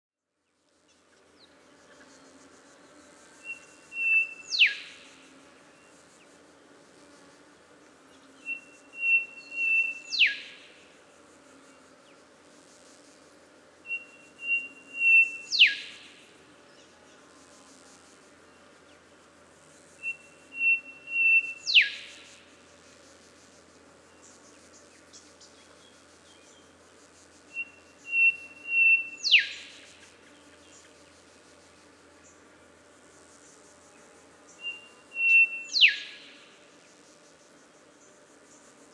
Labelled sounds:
Australian Golden Whistler (Pachycephala pectoralis)
- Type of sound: song
- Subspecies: glaucura
- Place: Lune River, Huon Valley Council, Tasmania, Australia
- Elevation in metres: 50
- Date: 2020-11-18 18:00